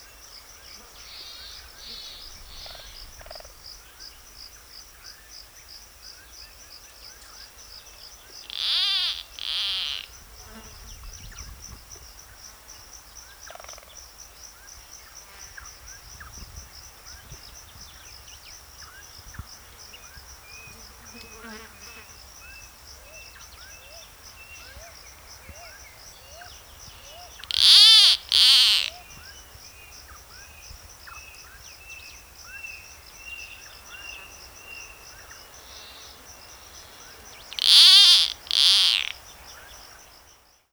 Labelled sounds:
White-tipped Plantcutter (Phytotoma rutila)
- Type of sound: song